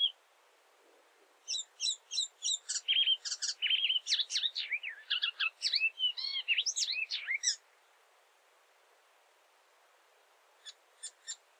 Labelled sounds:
Icterine Warbler (Hippolais icterina)
- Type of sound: song